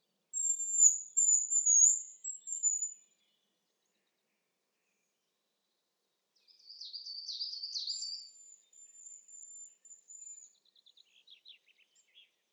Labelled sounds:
Hazel Grouse (Tetrastes bonasia)
- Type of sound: song